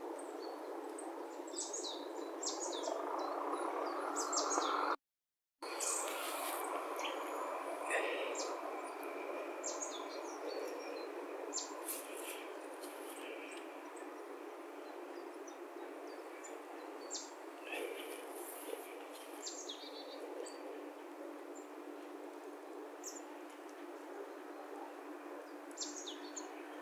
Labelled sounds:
Marsh Tit (Poecile palustris)
- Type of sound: call
- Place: Bobingen / Schwettinger -in Bayern, Germany
- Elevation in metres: 516
- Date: 2018-09-26